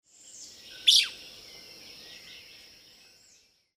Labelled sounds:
Scalloped Woodcreeper (Lepidocolaptes falcinellus)
- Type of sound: song
- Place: São José dos Pinhais, São José dos Pinhais, Paraná, Brazil
- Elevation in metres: 950
- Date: 2014-12-11 07:30